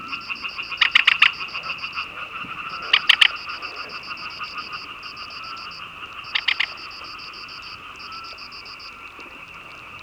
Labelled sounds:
Common Moorhen (Gallinula chloropus)
- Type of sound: nocturnal flight call
- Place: Rogliano, Haute-Corse, Corse, France
- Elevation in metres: 0
- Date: 2023-05-06 23:00